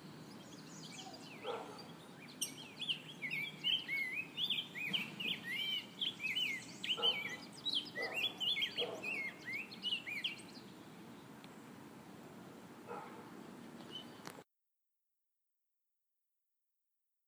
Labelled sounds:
Rose-breasted Grosbeak (Pheucticus ludovicianus)
- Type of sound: song